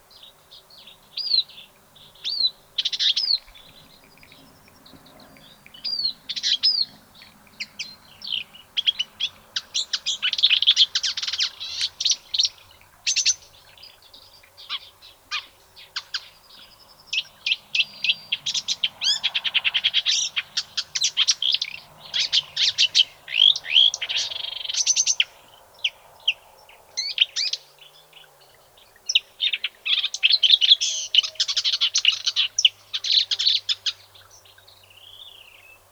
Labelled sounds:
Marsh Warbler (Acrocephalus palustris)
- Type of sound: song